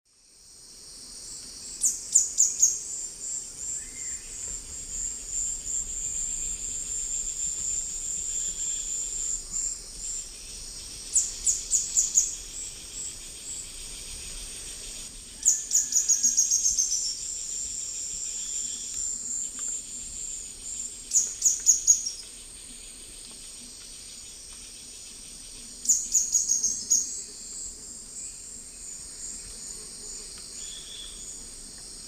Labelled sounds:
Ornate Stipplethroat (Epinecrophylla ornata)
- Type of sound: song
- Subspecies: saturata
- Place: Orellana: Right (s) bank Río Napo opposite 'La Selva Lodge' and 'Sacha Lodge', Ecuador
- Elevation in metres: 235